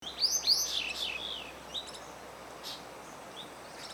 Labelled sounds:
White-browed Wagtail (Motacilla maderaspatensis)
- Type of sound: call
- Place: Nilambur, Malappuram, Kerala, India
- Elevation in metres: 40
- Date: 2014-12-13 10:00